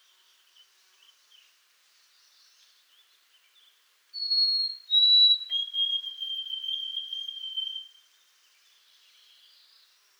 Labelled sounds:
White-throated Sparrow (Zonotrichia albicollis)
- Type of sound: song